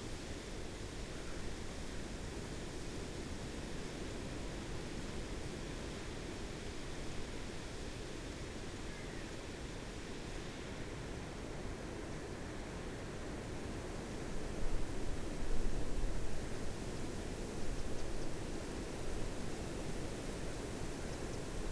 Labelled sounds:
Common Buzzard (Buteo buteo)